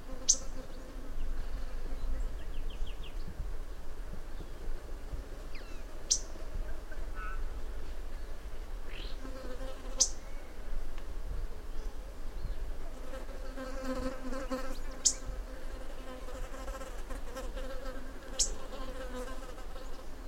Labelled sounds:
Cabanis's Seedeater (Amaurospiza concolor)
- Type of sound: call